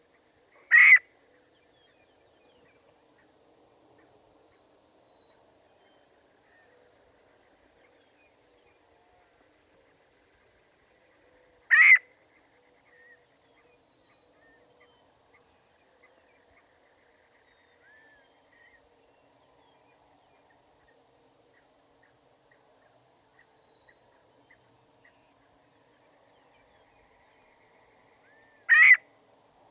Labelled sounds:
Scaled Quail (Callipepla squamata)